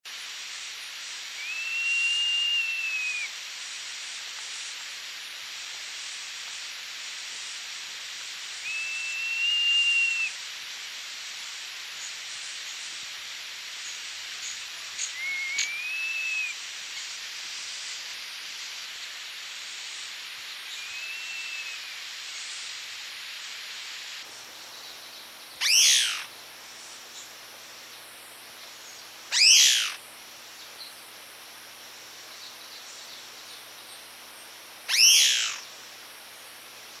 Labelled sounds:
Large-tailed Antshrike (Mackenziaena leachii)
- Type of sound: alarm call, call
- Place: Cimento Rio Branco, Rio Branco do Sul, Paraná, Brazil
- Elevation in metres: 1020
- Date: 1995-02-17 8:16
- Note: DCB 063-8d